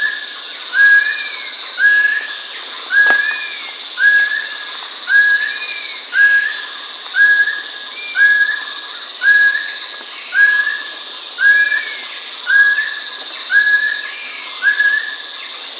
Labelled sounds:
Rufous-collared Kingfisher (Actenoides concretus)
- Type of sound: song